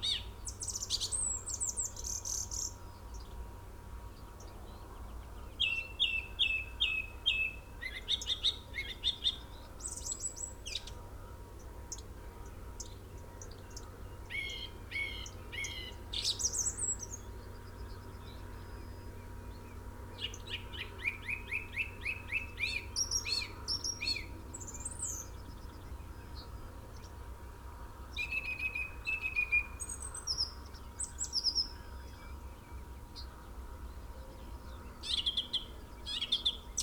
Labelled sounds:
Song Thrush (Turdus philomelos)
- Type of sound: song